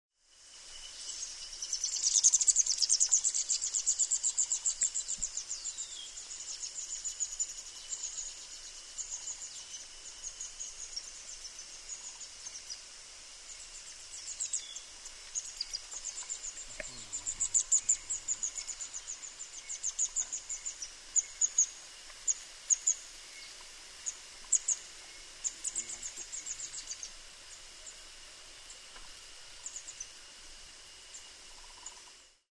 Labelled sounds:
Rufous-crowned Eremomela (Eremomela badiceps)
- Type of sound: call
- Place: Kakum National Park, Ghana
- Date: 2022-03-22 17:00